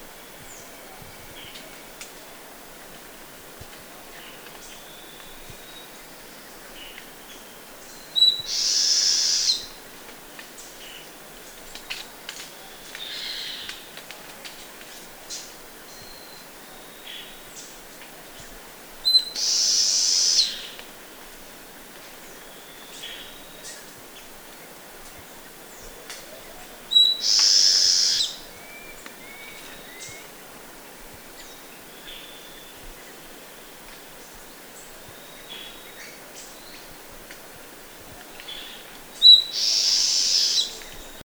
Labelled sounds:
Ochre-rumped Antbird (Drymophila ochropyga)
- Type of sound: canto